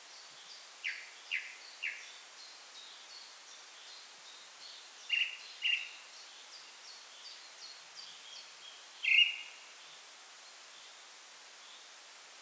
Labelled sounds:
Ring Ouzel (Turdus torquatus)
- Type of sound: call